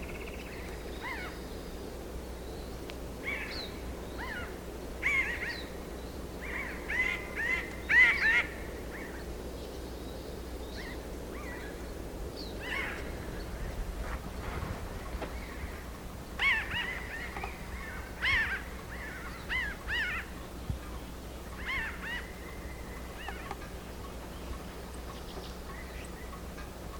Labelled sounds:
Pinyon Jay (Gymnorhinus cyanocephalus)
- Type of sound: call